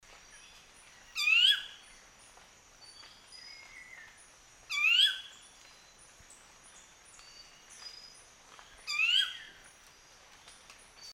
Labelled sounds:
Clay-colored Thrush (Turdus grayi)
- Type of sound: Call
- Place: Altos del Torreón, Altos de Cerro Azul, Panama
- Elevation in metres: 800
- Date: 2011-04-07